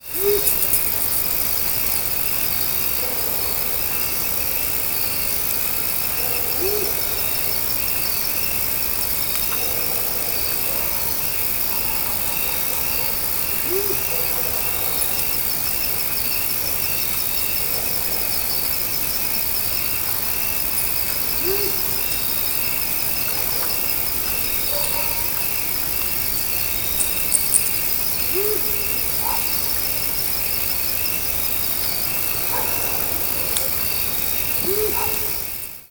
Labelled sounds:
Stygian Owl (Asio stygius)
- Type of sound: song
- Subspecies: stygius
- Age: adult
- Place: Complejo Der Wald, departamento San Pedro, Misiones, Argentina
- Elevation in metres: 550
- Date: 2017-05-28 00:15
- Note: Un individuo vocalizando desde un pino Paraná (Araucaria angustifolia) a bastante altura, el sector del registro se infiere en el planalto misionero, en un área peri-urbana